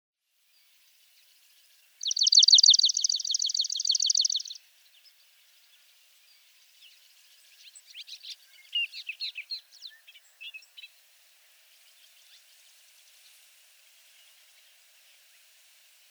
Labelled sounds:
Swamp Sparrow (Melospiza georgiana)
- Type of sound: song
- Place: Pembina Trail State Natural Area, Polk County, Minnesota, United States
- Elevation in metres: 320
- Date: 2011-05-29 13:34